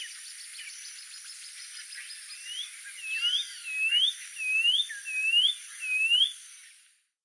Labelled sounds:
White-bellied Seedeater (Sporophila leucoptera)
- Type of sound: song
- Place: Reserva Ecológica de Guapi Açu (REGUA), RJ, Brazil
- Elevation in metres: 30
- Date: 2015-10-31 15:00